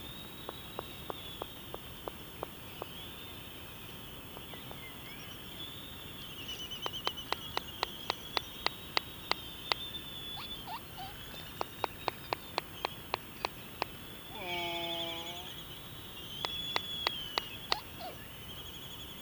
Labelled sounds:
Laysan Albatross (Phoebastria immutabilis)